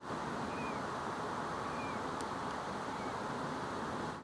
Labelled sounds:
Water Rail (Rallus aquaticus)
- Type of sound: call, flight call, nocturnal flight call
- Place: Arrondissement Halle-Vilvoorde (near Linkebeek), Vlaams-Brabant, Vlaams Gewest, Belgium
- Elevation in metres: 40
- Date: 2022-03-28 22:00
- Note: High pass filter (1200Hz, 6dB) Recorded with EM272 microphones + Zoom H5 recorder